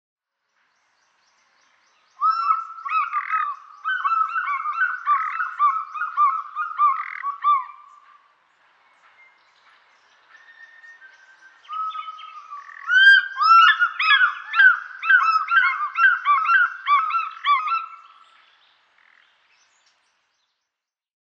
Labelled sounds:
African Fish Eagle (Haliaeetus vocifer)
- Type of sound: call
- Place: Lake Awassa, Ethiopia
- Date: 2015-12-17 10:00